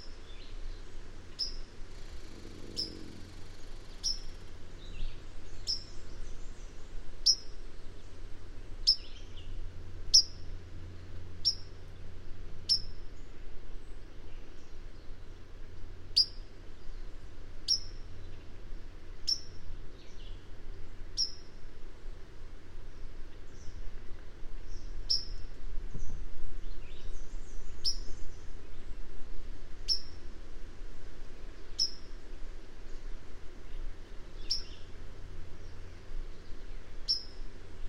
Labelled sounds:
White-throated Sparrow (Zonotrichia albicollis)